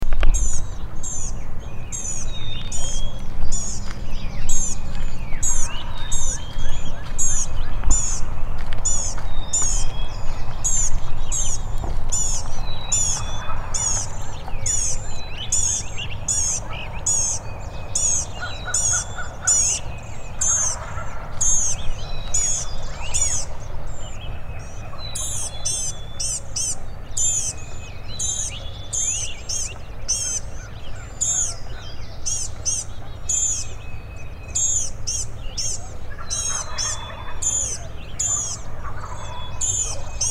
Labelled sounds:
Blue-grey Gnatcatcher (Polioptila caerulea)
- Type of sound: call
- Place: Konza Prairie Nature Preserve, Riley County, Kansas, United States
- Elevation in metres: 320
- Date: 2017-05-12 06:00
- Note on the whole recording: Continuous spee calls from bird mostly stationary in tree alongside trail in oak-hickory woodland